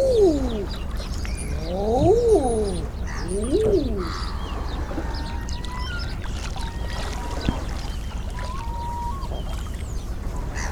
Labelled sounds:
Common Eider (Somateria mollissima)
- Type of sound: call